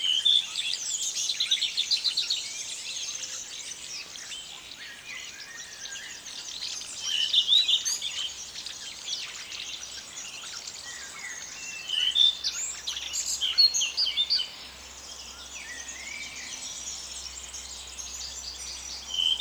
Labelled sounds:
Common Redstart (Phoenicurus phoenicurus)
- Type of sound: song